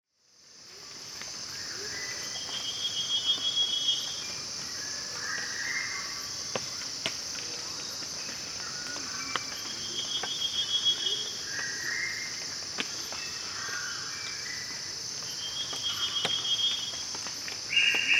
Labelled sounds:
Frilled Monarch (Arses telescopthalmus)
- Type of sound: song
- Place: near Malagufuk, Klasow Valley, Sorong, Papua Barat, Indonesia
- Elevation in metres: 100
- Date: 2019-08-18 07:30